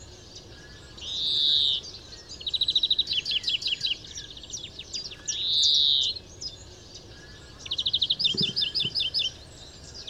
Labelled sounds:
European Greenfinch (Chloris chloris)
- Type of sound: song
- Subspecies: chloris
- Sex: male
- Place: Lexmond, Vijfheerenlanden, Utrecht, Netherlands
- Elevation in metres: 0
- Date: 2021-06-06 10:10